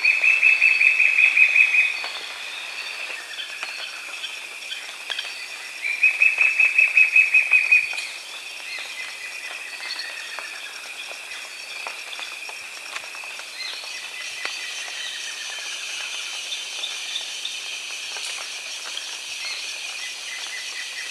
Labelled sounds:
East Amazonian Fire-eye (Pyriglena leuconota)